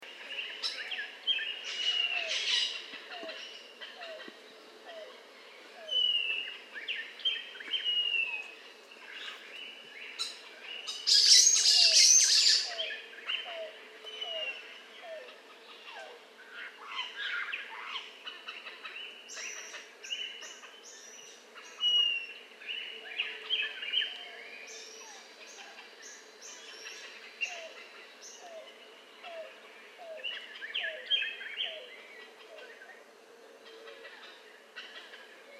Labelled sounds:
Yellow-billed Cuckoo (Coccyzus americanus)
- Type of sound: song
- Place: Cañón Cieneguilla, Alamos, Sonora, MX, Mexico
- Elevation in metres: 400
- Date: 2019-07-25 08:31
- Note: not seen; three distant songs; a.k.a. C. a. occidentalis